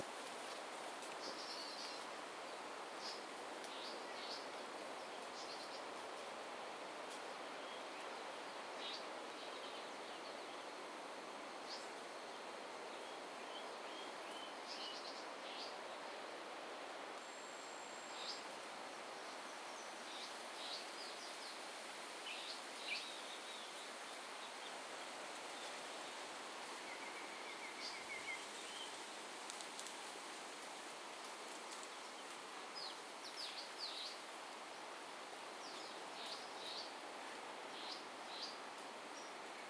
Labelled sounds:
Melanesian Flycatcher (Myiagra caledonica)
- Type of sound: song
- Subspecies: melanura
- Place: Nalvin, Vanuatu
- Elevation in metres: 5
- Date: 2020-12-21 12:08